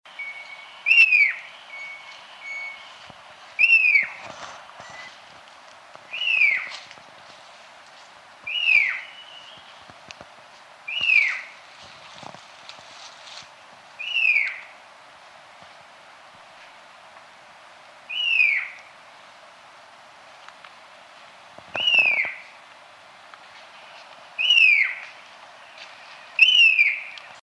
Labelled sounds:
Ocellated Tapaculo (Acropternis orthonyx)
- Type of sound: song
- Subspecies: orthonyx
- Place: Reserva Natural Nacional Río Blanco, Manizales, Caldas, Cordillera Central, Colombia
- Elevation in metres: 2600
- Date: 2013-07-24